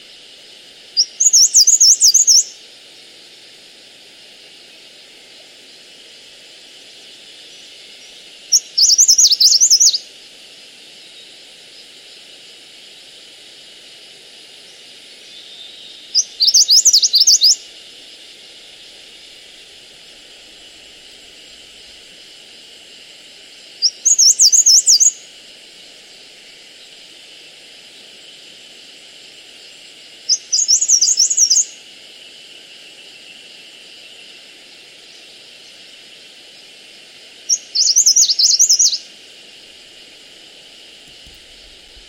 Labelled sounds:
Claudia's Leaf Warbler (Phylloscopus claudiae)
- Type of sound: song
- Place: Foping Nature Reserve, Qinling Mountains, Shaanxi, China
- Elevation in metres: 1600
- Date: 2015-05-28 08:30